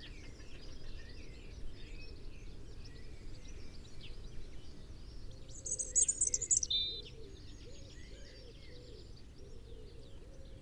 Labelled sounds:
European Robin (Erithacus rubecula)